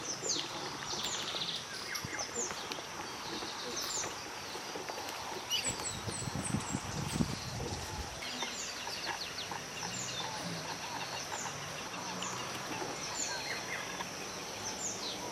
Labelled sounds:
Chestnut-vented Conebill (Conirostrum speciosum)
- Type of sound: call, song
- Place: Embrapa Arroz-Feijão, Goianira, Goiás, Brazil
- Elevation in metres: 750
- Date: 2022-12-29 8:24